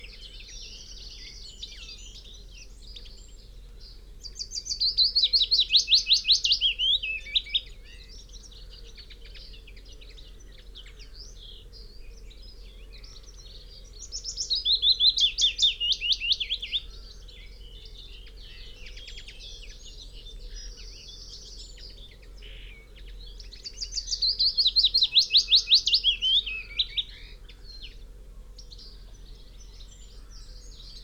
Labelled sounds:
Willow Warbler (Phylloscopus trochilus)
- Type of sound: song
- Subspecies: trochilus
- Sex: male
- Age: adult
- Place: Ryedale District (near West Lutton), North Yorkshire, England, United Kingdom
- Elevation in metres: 100
- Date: 2022-05-22 06:40
- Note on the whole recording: Willow warbler song ... xlr SASS on tripod to Zoom H5 ... unattended time edited extended recording